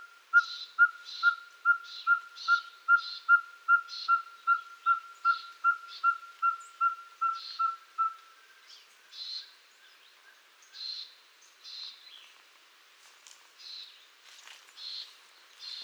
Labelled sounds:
Colima Pygmy Owl (Glaucidium palmarum)
- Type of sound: song